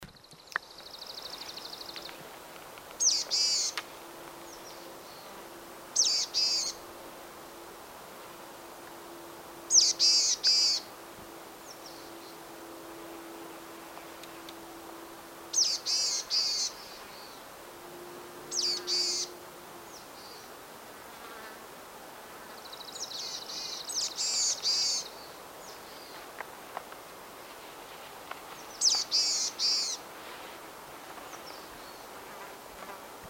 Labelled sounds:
Boreal Chickadee (Poecile hudsonicus)
- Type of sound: call
- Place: Siyeh Pass Trail GNP, Glacier County, Montana, United States
- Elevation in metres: 1900
- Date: 2017-07-09 12:10